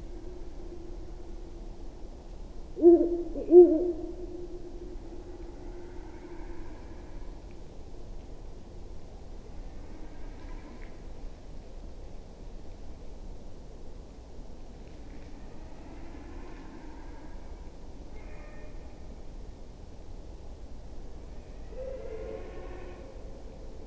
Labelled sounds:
Ural Owl (Strix uralensis)
- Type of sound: song